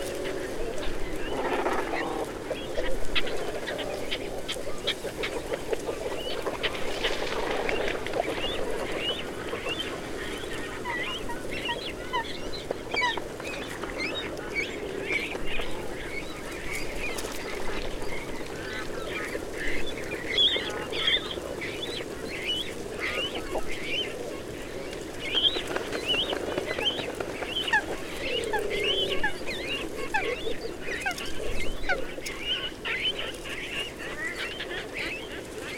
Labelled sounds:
Great Cormorant (Phalacrocorax carbo)